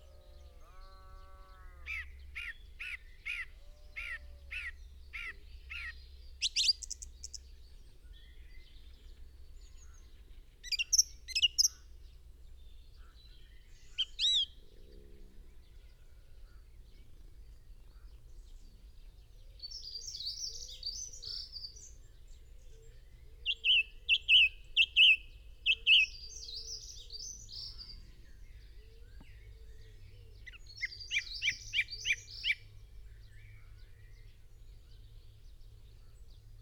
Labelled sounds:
Song Thrush (Turdus philomelos)
- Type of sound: song